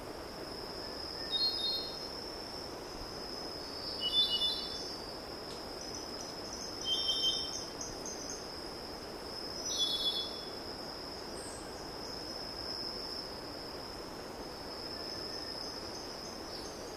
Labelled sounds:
Andean Solitaire (Myadestes ralloides)
- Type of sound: song